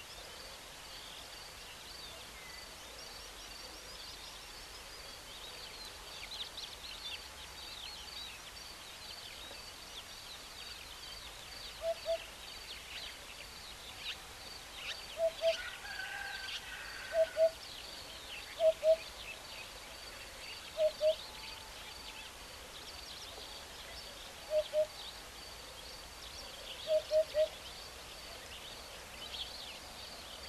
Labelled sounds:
Eurasian Hoopoe (Upupa epops)
- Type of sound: song